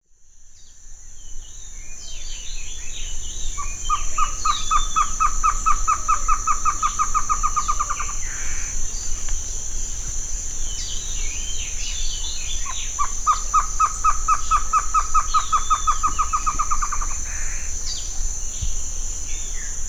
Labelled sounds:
Great Antshrike (Taraba major)
- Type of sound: song
- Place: Monkey Bay Wildlife Sanctuary, Belize
- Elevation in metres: 30
- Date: 2023-04-26 07:36